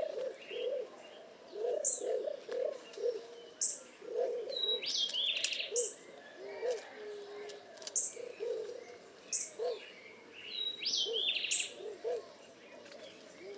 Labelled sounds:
Russet-crowned Motmot (Momotus mexicanus)